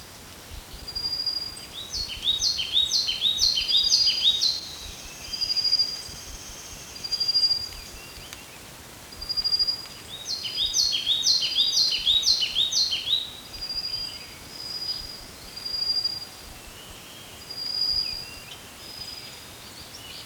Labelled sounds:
Yellow Tit (Machlolophus holsti)
- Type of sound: song
- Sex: male
- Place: Xitou Education Area, Lugu Township, Nantou County, Taiwan Province, Taiwan
- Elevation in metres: 1250
- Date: 1983-03-31 11:30
- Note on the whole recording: One male in treetops and middle storey, old broadleaf forest on steep slope above the village at ca 1250m